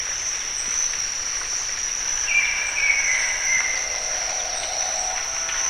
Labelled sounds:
Buff-throated Woodcreeper (Xiphorhynchus guttatus)
- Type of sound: call
- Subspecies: polystictus
- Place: km 88 area, Bolivar 100 -, Venezuela
- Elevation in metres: 200
- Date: 2002-07-25 05:45